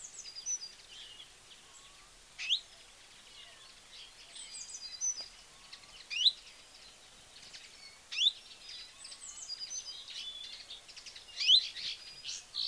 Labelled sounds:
Common Chiffchaff (Phylloscopus collybita)
- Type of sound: call